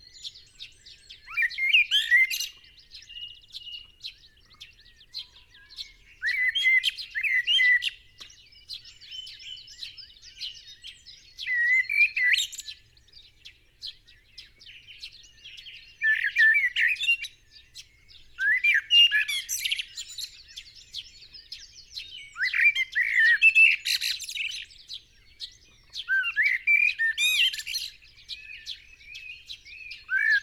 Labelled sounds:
Common Blackbird (Turdus merula)
- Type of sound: song